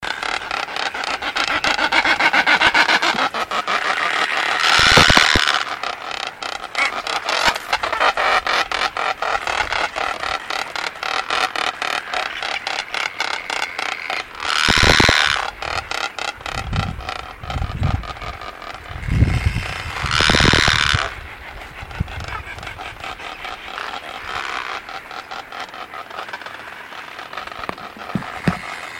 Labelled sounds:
Red-footed Booby (Sula sula)
- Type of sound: call
- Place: Kailua, Honolulu County, Hawaii, United States
- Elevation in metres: 50
- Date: 2014-12-20 18:00